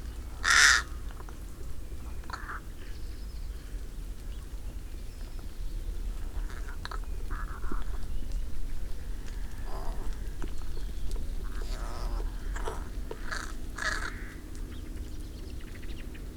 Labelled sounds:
Rook (Corvus frugilegus)
- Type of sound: call